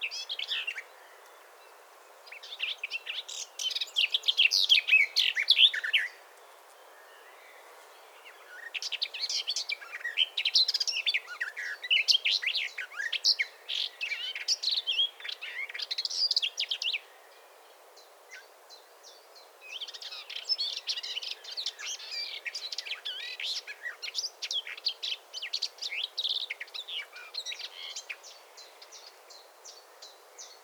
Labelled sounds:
Garden Warbler (Sylvia borin)
- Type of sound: song